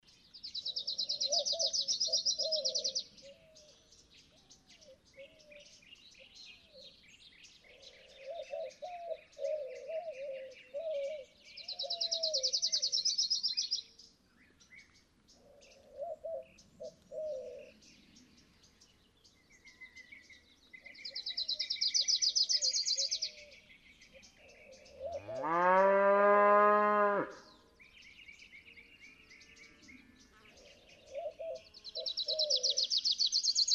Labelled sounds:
Lucy's Warbler (Leiothlypis luciae)
- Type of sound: song
- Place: San Simon Cienega, Cochise County, Arizona, United States
- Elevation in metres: 1100
- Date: 2015-05-05 08:34